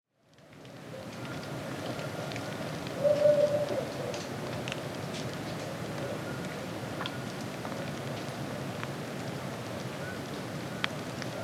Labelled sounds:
Himalayan Owl (Strix nivicolum)
- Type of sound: call
- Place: Shivapuri National Park, Kathmandu, Bagmati Province, Nepal
- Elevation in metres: 2400
- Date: 2023-03-13 02:30